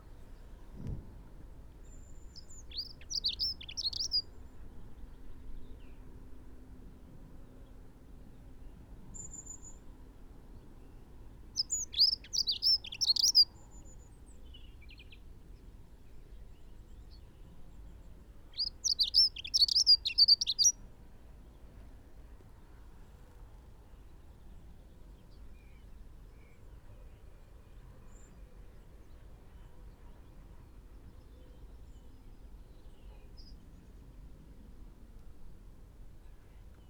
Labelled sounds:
Dunnock (Prunella modularis)
- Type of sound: song
- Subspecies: occidentalis
- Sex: male
- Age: adult
- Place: Ryedale District (near Helperthorpe), North Yorkshire, England, United Kingdom
- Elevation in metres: 80
- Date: 2022-03-09 06:54